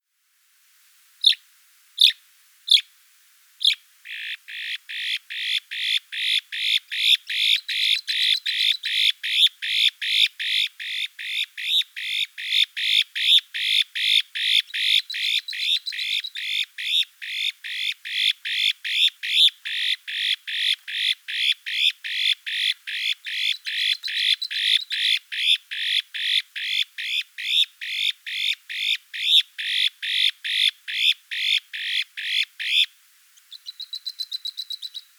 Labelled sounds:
Rufous-banded Miner (Geositta rufipennis)
- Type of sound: call, song
- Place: Minas de Paramillos, Villavicencio, Mendoza, Argentina
- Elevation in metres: 2800
- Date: 2018-10-15 07:00